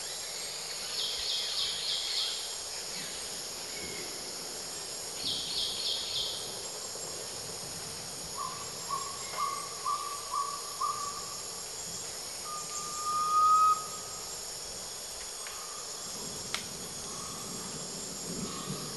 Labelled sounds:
Garnet Pitta (Erythropitta granatina)
- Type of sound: Song